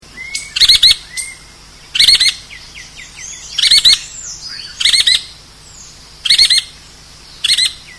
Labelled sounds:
Yellow-fronted Woodpecker (Melanerpes flavifrons)
- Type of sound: call, song
- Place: Parque do Zizo, Sao Paulo State, Brazil
- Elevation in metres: 630
- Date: 2005-11-25 12:30
- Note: at a feeder